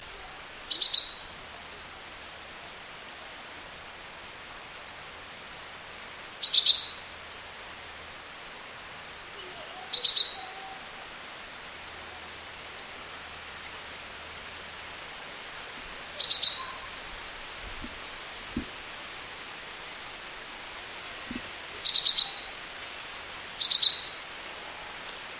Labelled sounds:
Violaceous Euphonia (Euphonia violacea)
- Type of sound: call
- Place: Roura, Beauséjour, French Guiana
- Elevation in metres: 110
- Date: 2018-08-05 17:00